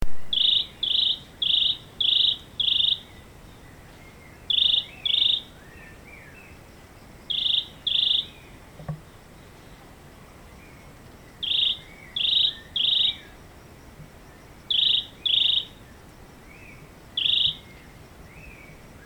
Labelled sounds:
Dark-necked Tailorbird (Orthotomus atrogularis)
- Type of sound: call
- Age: adult
- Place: Kawlin (near Taungbon), Katha, Sagaing Region, Myanmar
- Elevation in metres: 320
- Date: 2019-01-18 08:00